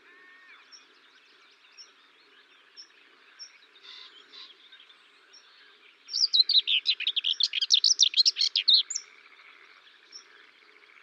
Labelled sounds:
Common Whitethroat (Curruca communis)
- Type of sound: song